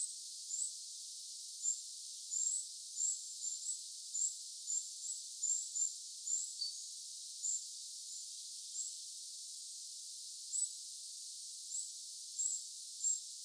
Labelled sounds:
Goldcrest (Regulus regulus)
- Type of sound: call